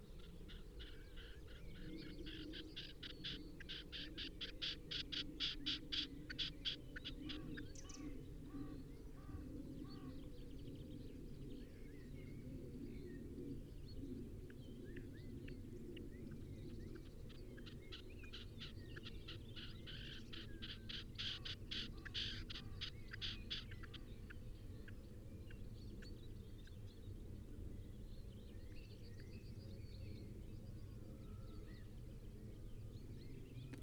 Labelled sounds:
Red-legged Partridge (Alectoris rufa)
- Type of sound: call
- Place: Ryedale District (near Helperthorpe), North Yorkshire, England, United Kingdom
- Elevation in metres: 80
- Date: 2024-03-31 06:56